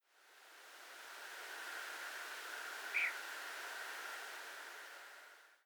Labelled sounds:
Little Bittern (Ixobrychus minutus)
- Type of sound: flight call
- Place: Tychy Hetmańska (near Tychy), Tychy, śląskie, Poland
- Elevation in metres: 260
- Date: 2019-08-15 02:10
- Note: Nocturnal recording in the city, high pass filter 1600 Hz 12 dB, low pass filter 4000 Hz 6 dB, ZOOM H1